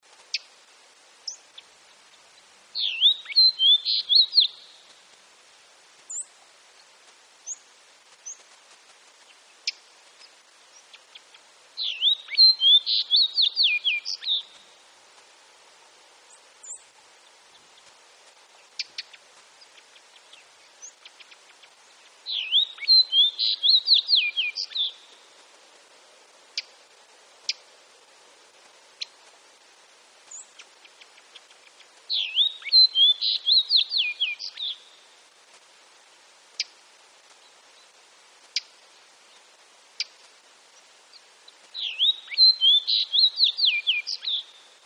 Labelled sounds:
Red Fox Sparrow (Passerella iliaca)
- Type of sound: call, song
- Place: Walker Lake, Alaska, United States
- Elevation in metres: 220
- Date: 2013-08-23 08:22